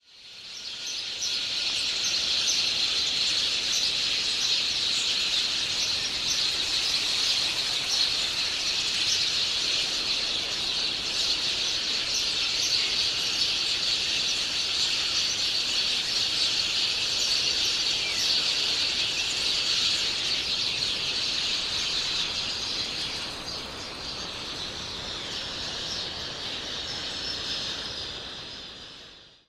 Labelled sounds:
House Sparrow (Passer domesticus)
- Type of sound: call, flock; dormitory
- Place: Estuário do Âncora, Caminha, Viana do Castelo, Portugal
- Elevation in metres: 0
- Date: 2023-10-20 18:40